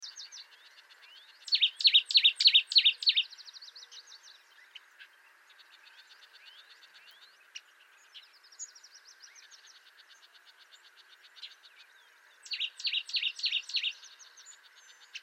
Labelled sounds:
Canyon Towhee (Melozone fusca)
- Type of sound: dawn song
- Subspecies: mesoleuca
- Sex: male
- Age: adult
- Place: Whitewater Draw WA, near McNeal, Cochise Co, Arizona, United States
- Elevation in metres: 1200
- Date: 2020-04-30 05:27
- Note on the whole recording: singing from an exposed perch on top of a 15 m dead cottonwood; intervals shortened at 1:14 and 2:23